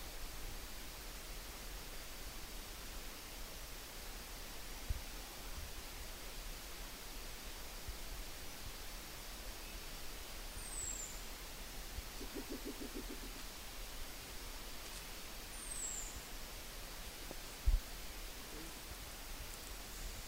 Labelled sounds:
Spectacled Owl (Pulsatrix perspicillata)